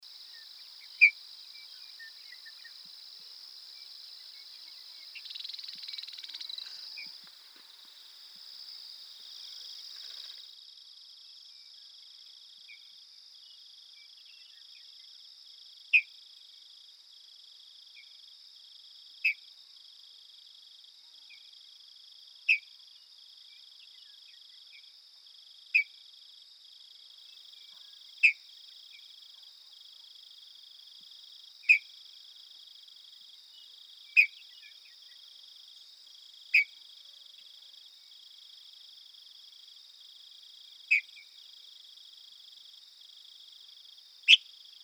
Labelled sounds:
Western Meadowlark (Sturnella neglecta)
- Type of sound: call
- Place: Madera, Madera, Chihuahua, Mexico
- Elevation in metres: 2000
- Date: 2013-08-11 06:42
- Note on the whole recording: one rattle a little off mic; two individuals involved, different than others earlier (labeled Nos 3 and 4); one long rattle, many cherk calls, a few dzik calls